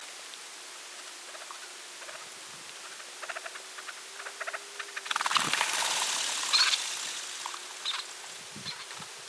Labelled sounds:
Grey Partridge (Perdix perdix)
- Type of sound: call
- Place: Golden Spike NHS, Corinne, Box Elder County, Utah, United States
- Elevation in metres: 1500
- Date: 2015-12-26 10:00
- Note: High pass filter (1000Hz, 12dB Rolloff). Amplified. 13 birds calling as crossing road, then flushed